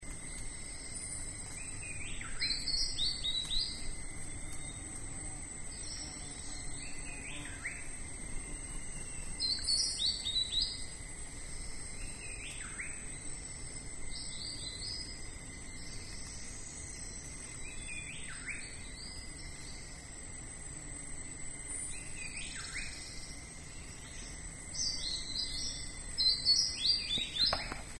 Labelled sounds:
Citrine Canary-flycatcher (Culicicapa helianthea)
- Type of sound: song
- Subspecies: helianthea
- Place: Sulawesi: nr Molino, Lompobattang Mts, Indonesia
- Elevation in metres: 1100
- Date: 2011-08-27 08:00